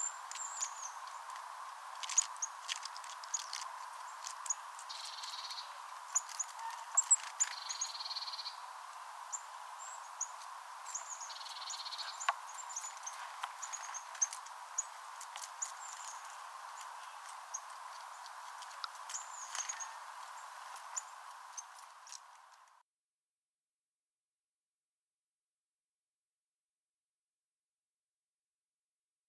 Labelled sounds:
Eurasian Treecreeper (Certhia familiaris)
- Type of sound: call